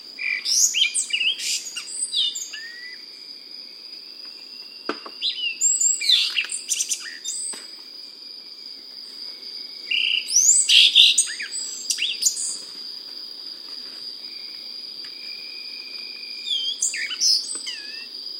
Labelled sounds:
Rufous-brown Solitaire (Cichlopsis leucogenys)
- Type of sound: song
- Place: RPPN Serra Bonita, Camacan, Bahia., Brazil
- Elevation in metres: 850
- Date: 2017-03-24 08:00